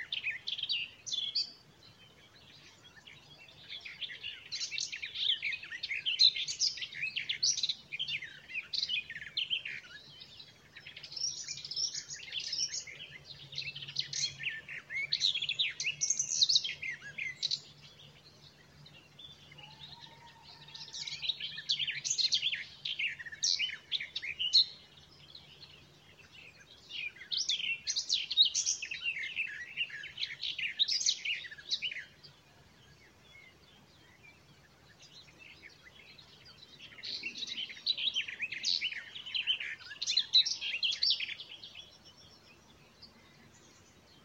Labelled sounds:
Garden Warbler (Sylvia borin)
- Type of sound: song